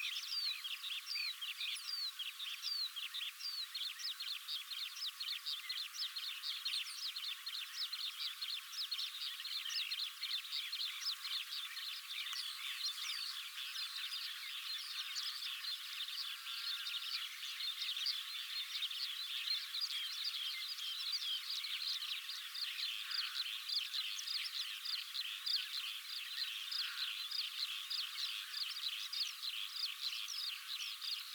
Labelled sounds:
Oriental Skylark (Alauda gulgula)
- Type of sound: song